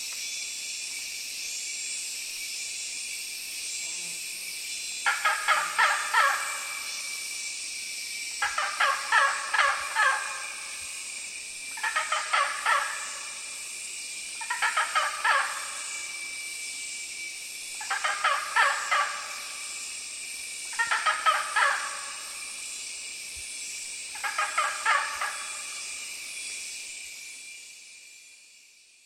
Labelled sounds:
Red-throated Caracara (Ibycter americanus)
- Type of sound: call